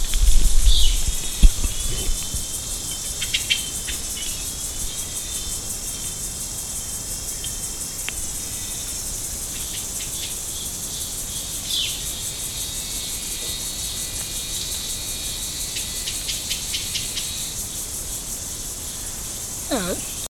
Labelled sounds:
Black-capped Foliage-gleaner (Philydor atricapillus)
- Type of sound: call